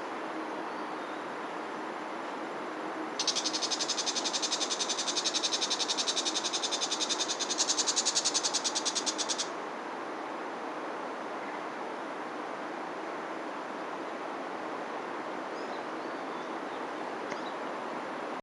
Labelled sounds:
Tiger Shrike (Lanius tigrinus)
- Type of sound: song